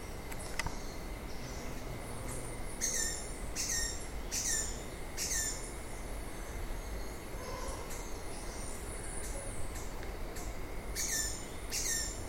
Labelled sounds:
Slaty-capped Flycatcher (Leptopogon superciliaris)
- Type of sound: dawn song
- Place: Wildsumaco, 5km NW Guagua Sumaco, Napo, Ecuador
- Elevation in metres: 1400
- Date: 2015-03-09 06:30